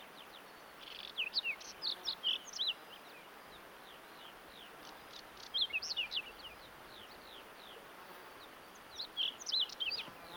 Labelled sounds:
Northern Wheatear (Oenanthe oenanthe)
- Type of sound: song
- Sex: male
- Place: La Salle-les-Alpes, Hautes-Alpes, Provence-Alpes-Côte d'Azur, France
- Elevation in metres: 2300
- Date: 2019-06-26 08:30